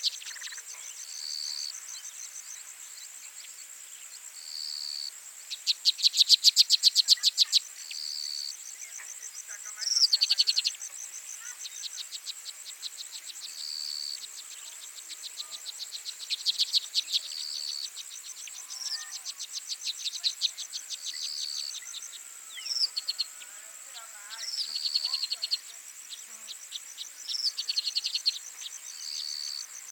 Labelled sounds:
Long-tailed Widowbird (Euplectes progne)
- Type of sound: song